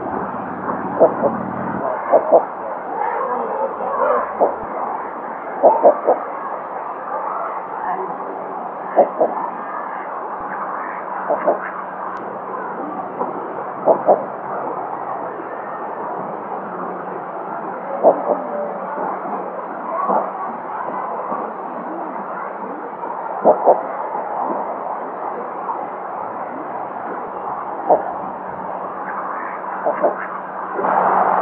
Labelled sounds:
Common Eider (Somateria mollissima)
- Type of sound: call
- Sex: female
- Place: Saint-Martin-de-Crau, Bouches-du-Rhône, Provence-Alpes-Côte d'Azur, France
- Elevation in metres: 20
- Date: 2017-04-29 14:00